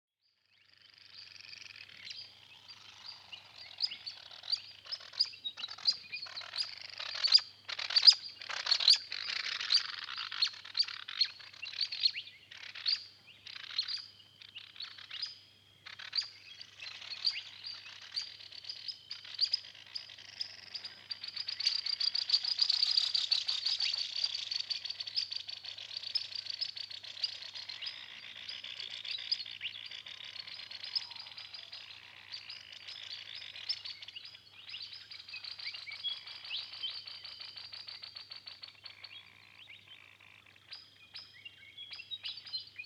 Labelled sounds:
Black-fronted Dotterel (Elseyornis melanops)
- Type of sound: call
- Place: Mount Wood Homestead area, Sturt NP, New South Wales, Australia
- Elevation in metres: 130
- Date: 2020-08-28 23:30
- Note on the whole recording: Several birds calling at night